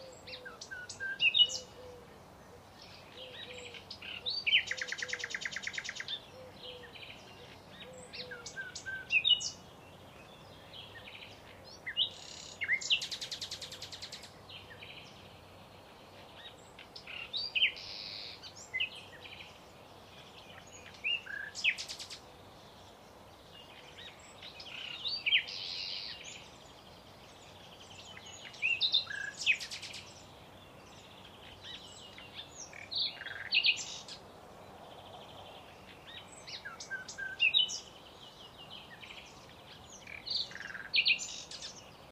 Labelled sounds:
Common Nightingale (Luscinia megarhynchos)
- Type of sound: song